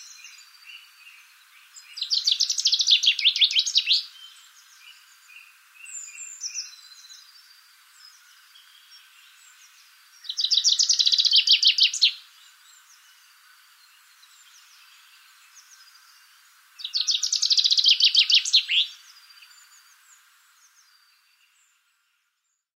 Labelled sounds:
Common Chaffinch (Fringilla coelebs)
- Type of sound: song